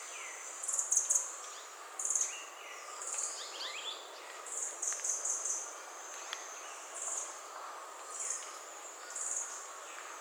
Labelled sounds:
Seychelles Paradise Flycatcher (Terpsiphone corvina)